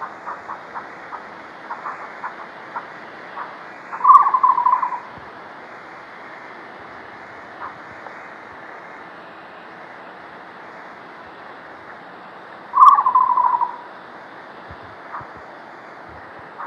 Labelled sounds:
Thrush-like Antpitta (Myrmothera campanisona)